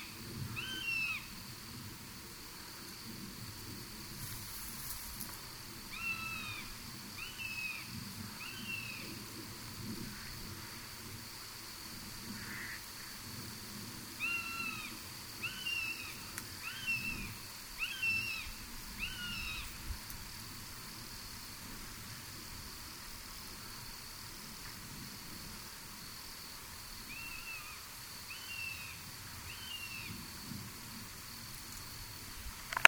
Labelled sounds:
Common Buzzard (Buteo buteo)
- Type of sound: call